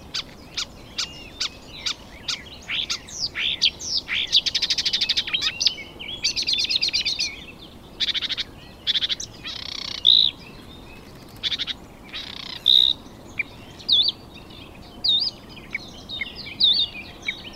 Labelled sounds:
Marsh Warbler (Acrocephalus palustris)
- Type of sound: song